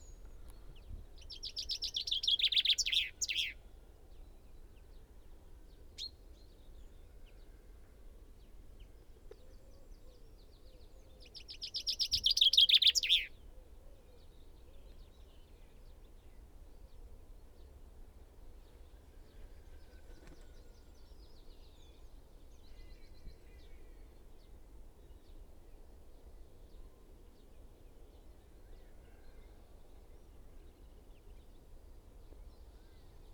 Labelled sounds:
Common Chaffinch (Fringilla coelebs)
- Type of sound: song
- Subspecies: coelebs
- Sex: male
- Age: adult
- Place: Ryedale District, (near Helperthorpe), North Yorkshire, England, United Kingdom
- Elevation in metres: 90
- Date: 2021-04-19 06:52